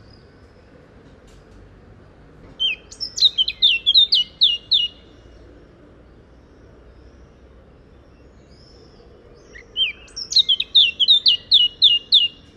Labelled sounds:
Eurasian Blackcap (Sylvia atricapilla)
- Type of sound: song